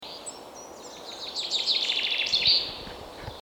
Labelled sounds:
Common Chaffinch (Fringilla coelebs)
- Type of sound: song
- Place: Lheebroekerzand, Drenthe, Netherlands
- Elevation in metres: 10
- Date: 2009-03-13